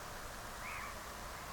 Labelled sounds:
Black-headed Gull (Chroicocephalus ridibundus)
- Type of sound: nocturnal flight call
- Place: Arrondissement de Poitiers (near Liniers), Vienne, Nouvelle-Aquitaine, France
- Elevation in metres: 130
- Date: 2022-02-14 23:00